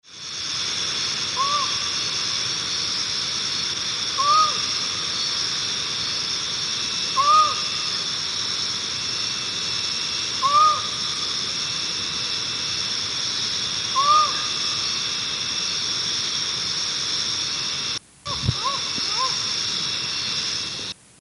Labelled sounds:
Collared Forest Falcon (Micrastur semitorquatus)
- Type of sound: song
- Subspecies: semitorquatus
- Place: Napo: km 3 Narupa-Loreto road, Ecuador
- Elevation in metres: 1050
- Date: 1992-09-14 17:55